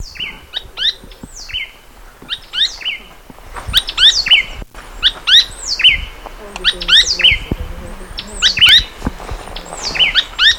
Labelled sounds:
Azara's Spinetail (Synallaxis azarae)
- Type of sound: song
- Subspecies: media
- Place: Bellavista, Tandayapa, Ecuador
- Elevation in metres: 2200
- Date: 1998-03-01